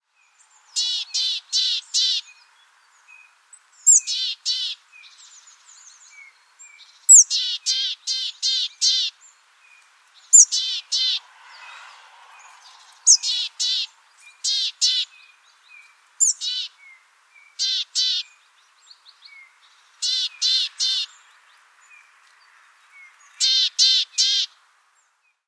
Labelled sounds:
Willow Tit (Poecile montanus)
- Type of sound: song
- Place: Sør-Fron, Oppland, Norway
- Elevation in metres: 800
- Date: 2018-03-29 10:30